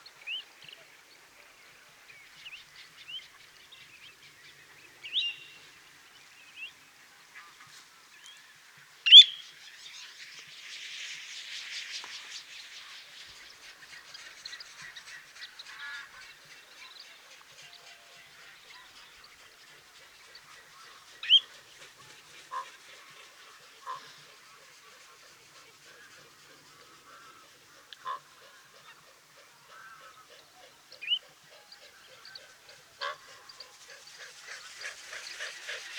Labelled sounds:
Pacific Golden Plover (Pluvialis fulva)
- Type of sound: flight call
- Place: Zavkhan, Uvs, Mongolia
- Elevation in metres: 1100
- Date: 2022-09-06 07:30